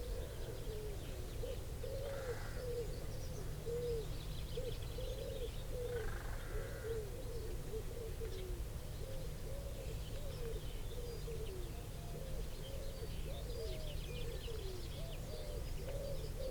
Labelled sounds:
Common Wood Pigeon (Columba palumbus)